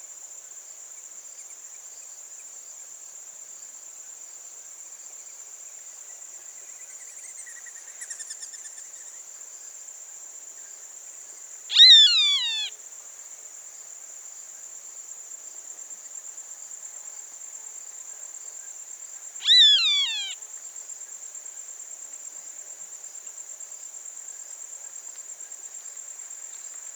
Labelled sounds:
Roadside Hawk (Rupornis magnirostris)
- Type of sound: song